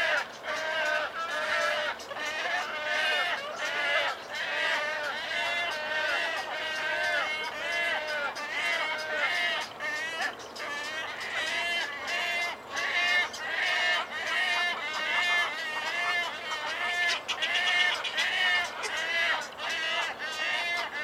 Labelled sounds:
Wood Stork (Mycteria americana)
- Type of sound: begging call